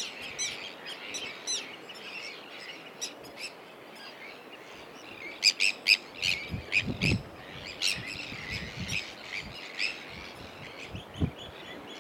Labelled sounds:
Sandwich Tern (Thalasseus sandvicensis)
- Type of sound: call